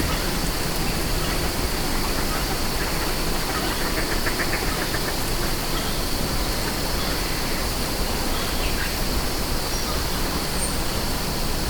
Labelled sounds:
Pacific Black Duck (Anas superciliosa)
- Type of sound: call